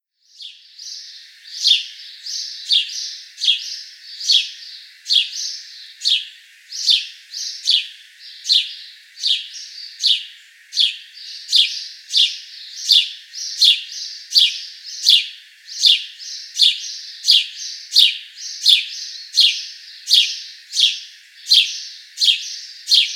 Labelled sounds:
House Sparrow (Passer domesticus)
- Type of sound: song
- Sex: male
- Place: tuin Guus, Laplacestraat Amsterdam, Netherlands
- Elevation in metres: -5
- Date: 2019-05-01 07:00
- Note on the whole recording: Recorded in an urban garden in Amsterdam-Watergraafsmeer (east part of the city), surrounded by houses of 10 meters high. The garden itself is at 5 meter below sea level